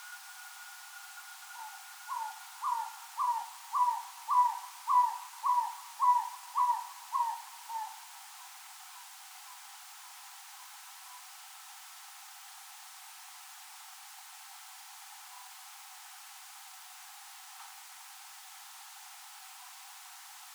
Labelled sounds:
African Barred Owlet (Glaucidium capense)
- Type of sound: song